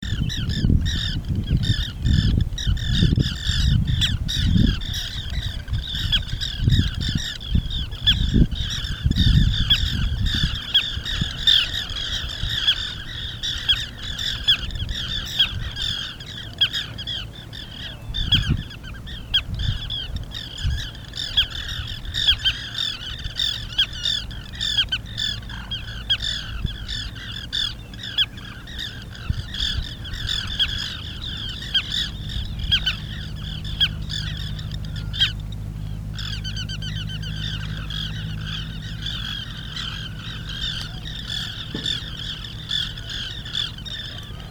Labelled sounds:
Small Pratincole (Glareola lactea)
- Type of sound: call, flight call
- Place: Doi Lo riverside, Thailand
- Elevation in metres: 280
- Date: 2019-01-16 16:00
- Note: Sound of group of 100+ birds